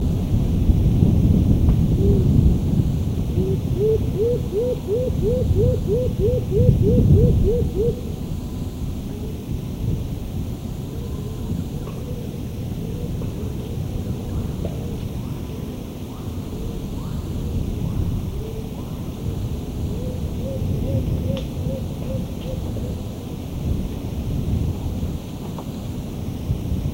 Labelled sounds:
Orange-fronted Fruit Dove (Ptilinopus aurantiifrons)
- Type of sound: song
- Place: Waropen Atas, Papua, Indonesia
- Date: 2007-05-14 16:20